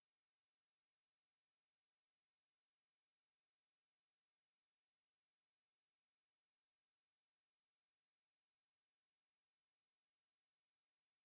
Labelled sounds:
Pectoral Sparrow (Arremon taciturnus)
- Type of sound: song